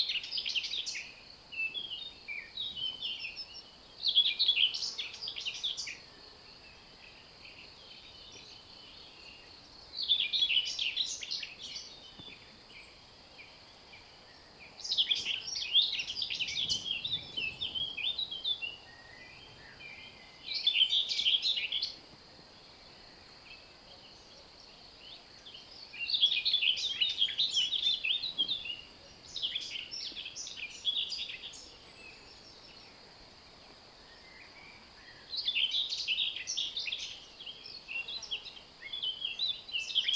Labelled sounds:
Common Whitethroat (Curruca communis)